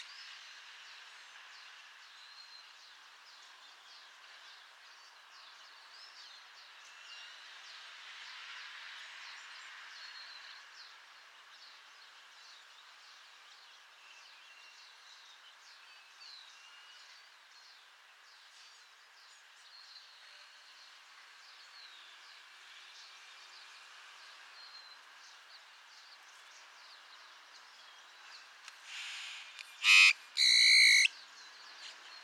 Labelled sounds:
Great-tailed Grackle (Quiscalus mexicanus)
- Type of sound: song